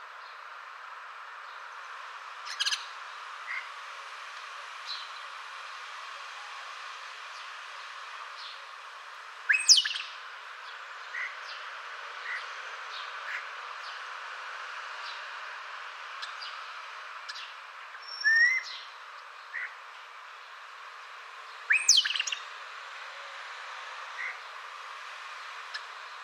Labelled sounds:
Spotless Starling (Sturnus unicolor)
- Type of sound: song